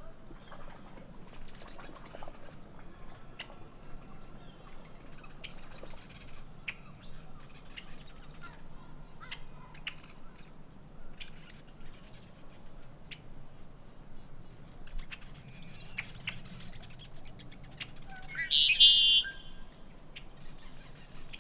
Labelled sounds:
Red-winged Blackbird (Agelaius phoeniceus)